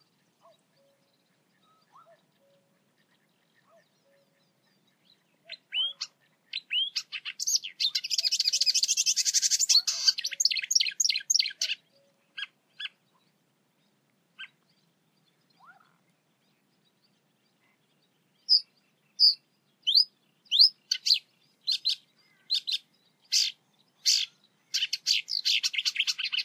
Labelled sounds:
Marsh Warbler (Acrocephalus palustris)
- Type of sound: song